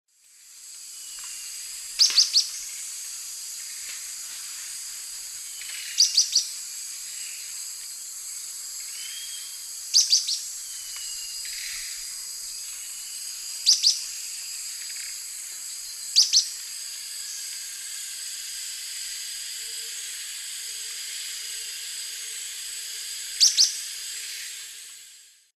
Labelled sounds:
Spot-backed Antbird (Hylophylax naevius)
- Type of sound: call
- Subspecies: theresae
- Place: Sucumbíos: 'Sacha Lodge', n bank Río Napo, Ecuador
- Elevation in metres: 220